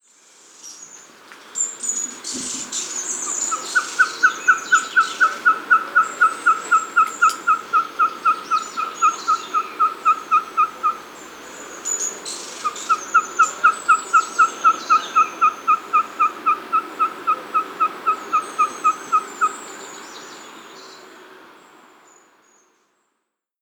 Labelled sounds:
Austral Pygmy Owl (Glaucidium nana)
- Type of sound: song
- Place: Puerto Montt, Llanquihue, Región de los Lagos, Chile
- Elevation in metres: 70
- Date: 2018-10-04 09:30
- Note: High Pass Filter: 800 Hz